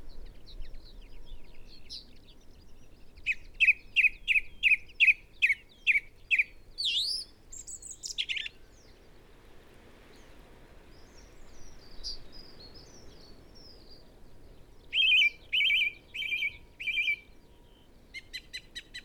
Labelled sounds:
Song Thrush (Turdus philomelos)
- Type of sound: song